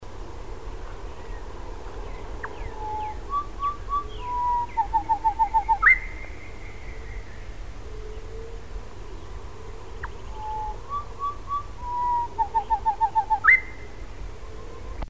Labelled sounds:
Rufous-and-white Wren (Thryophilus rufalbus)
- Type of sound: song
- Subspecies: cumanensis
- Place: Reserva Los Besotes_Vereda Los Besotes (Cerro Los Besotes), municipio Valledupar, Cesar, Colombia
- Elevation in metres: 470
- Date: 2001-05-22 16:00